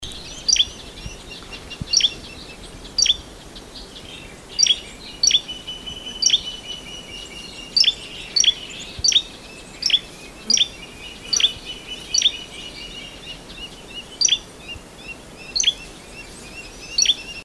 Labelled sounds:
Singing Cisticola (Cisticola cantans)
- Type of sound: song
- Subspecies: swanzii
- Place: Mole National Park, Ghana
- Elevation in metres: 250
- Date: 2010-03-08